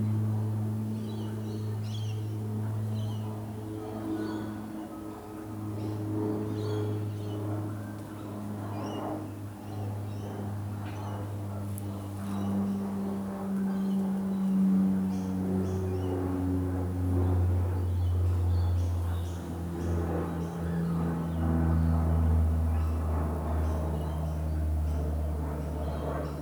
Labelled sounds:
Noisy Miner (Manorina melanocephala)
- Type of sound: call